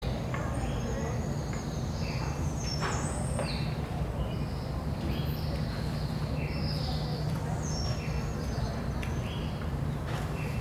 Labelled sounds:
Antillean Palm Swift (Tachornis phoenicobia)
- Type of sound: flight call
- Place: Puerto Plata, Dominican Republic
- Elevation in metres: 60
- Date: 2015-01-21 10:00